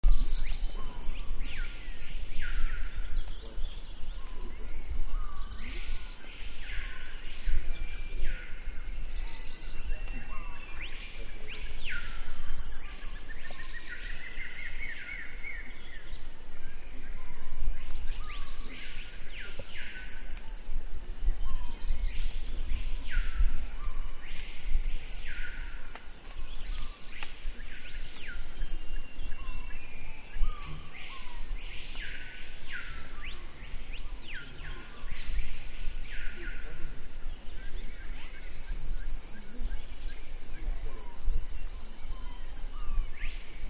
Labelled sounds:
Yellow-shouldered Grosbeak (Parkerthraustes humeralis)
- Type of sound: call
- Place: Cristalino Jungle Lodge, MT, Brazil
- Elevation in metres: 260
- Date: 2011-09-25 06:34
- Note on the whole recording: Calls from a bird working the lofty canopy, recorded from atop the old 50m tower, in terra firme forest